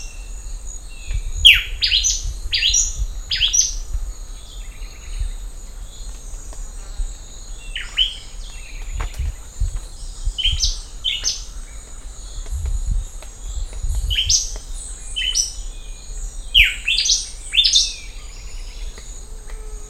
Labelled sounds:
Riverside Wren (Cantorchilus semibadius)
- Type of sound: song